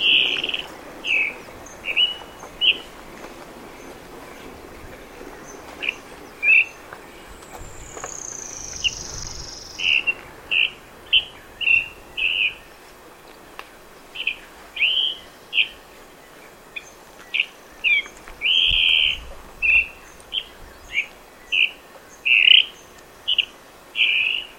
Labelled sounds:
Long-tailed Thrush (Zoothera dixoni)
- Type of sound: song